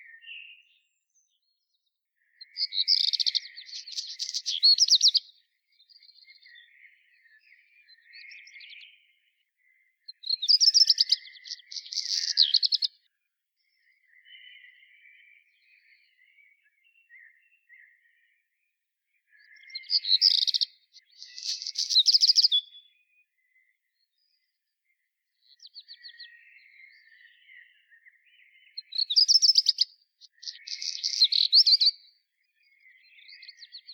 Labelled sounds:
Black Redstart (Phoenicurus ochruros)
- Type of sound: song